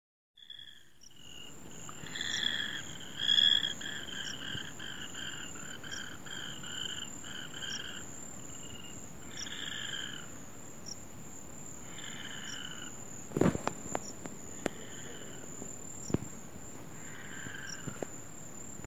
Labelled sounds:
Ocellated Crake (Micropygia schomburgkii)
- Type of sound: call
- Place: Provincia de Puntarenas, Costa Rica
- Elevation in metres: 750
- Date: 2016-11-17 09:00